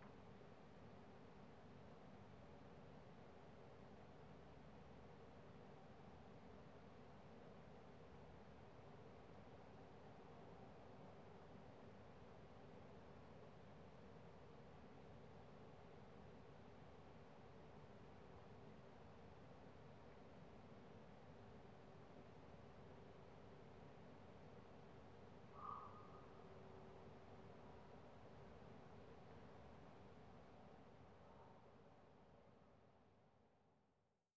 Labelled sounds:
Eurasian Bittern (Botaurus stellaris)
- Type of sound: flight call